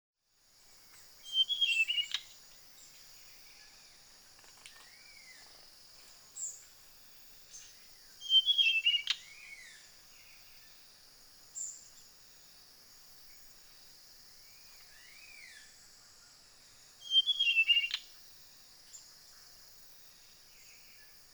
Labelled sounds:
Banggai Jungle Flycatcher (Cyornis pelingensis)
- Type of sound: song
- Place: Kokolomboi, Peleng - above village, Indonesia
- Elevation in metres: 900
- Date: 2019-12-29 10:00